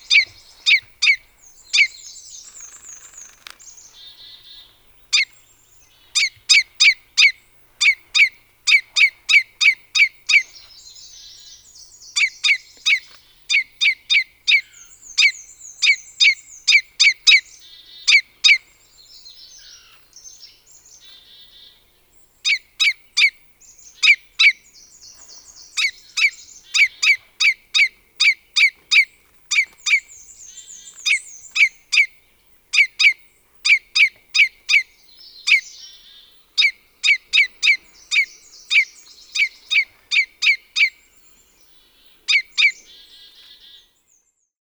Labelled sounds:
Ruby-crowned Kinglet (Corthylio calendula)